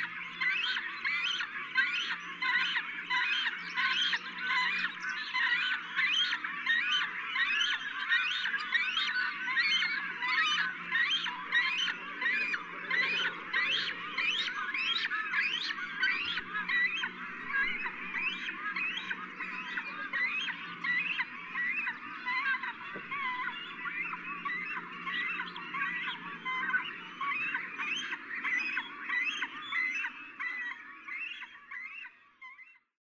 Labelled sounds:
Great Cormorant (Phalacrocorax carbo)